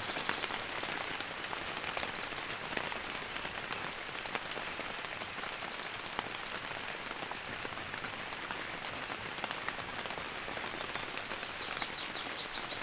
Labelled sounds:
European Robin (Erithacus rubecula)
- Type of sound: call